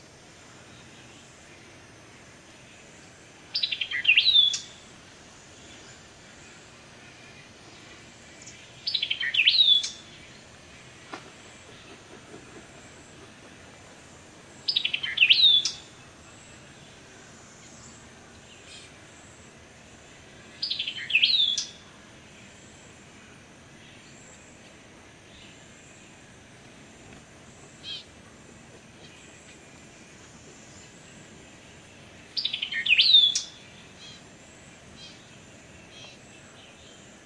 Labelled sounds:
White-eyed Vireo (Vireo griseus)
- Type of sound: song
- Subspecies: griseus
- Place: Townsend, McIntosh, Georgia, United States
- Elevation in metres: 10
- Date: 2014-06-26 08:30
- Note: bird unseen. Persistent song with an unusual up-slurred last note